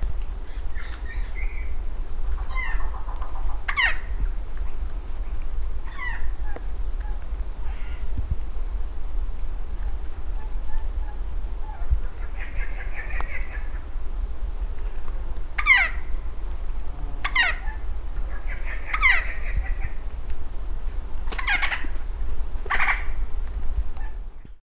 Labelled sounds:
Powerful Woodpecker (Campephilus pollens)
- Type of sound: Call